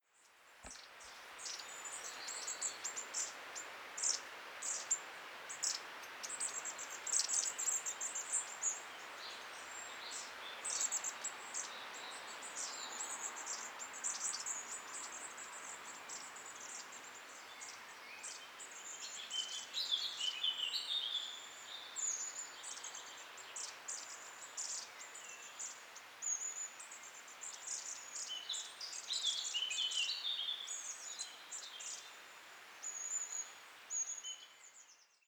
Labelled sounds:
Long-tailed Tit (Aegithalos caudatus)
- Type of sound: call, flight call
- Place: Gémenos, Bouches-du-Rhône, Provence-Alpes-Côte d'Azur, France
- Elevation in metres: 180
- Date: 2017-06-18 07:30
- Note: SennheiserME66-K6/ZOOM H2n ; High Pass Filter 2500Hz 6db